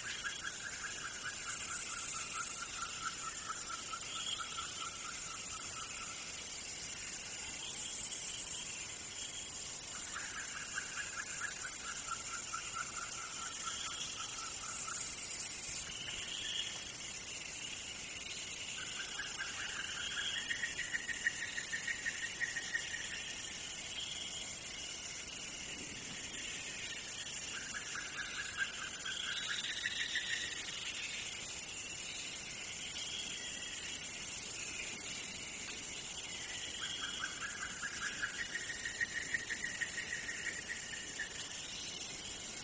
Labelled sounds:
Greater Racket-tailed Drongo (Dicrurus paradiseus)
- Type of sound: call